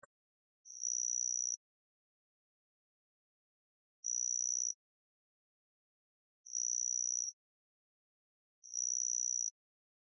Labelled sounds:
Dianemobius csikii
- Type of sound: calling song
- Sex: male
- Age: adult
- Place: Sosnovka, Spassky District, Primorsky Krai, Russian Federation
- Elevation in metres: 70
- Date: 2015-05-22 20:00